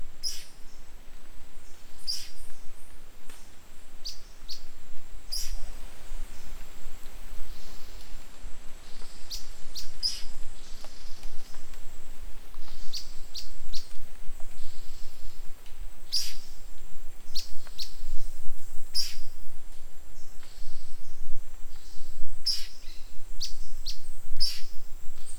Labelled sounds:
Plain-brown Woodcreeper (Dendrocincla fuliginosa)
- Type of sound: song
- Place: San Francisco Nature Reserve, Torti, Panama
- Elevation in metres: 320
- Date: 2019-02-07 09:32
- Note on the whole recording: Singing while clinging to the trunk of a tree